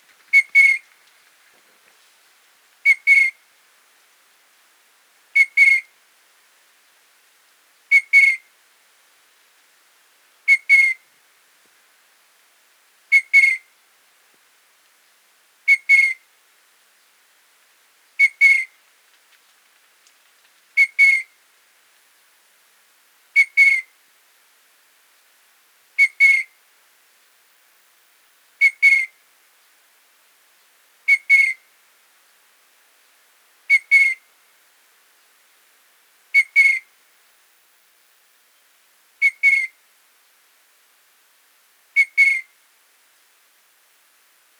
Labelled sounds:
Equatorial Antpitta (Grallaria saturata)
- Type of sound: song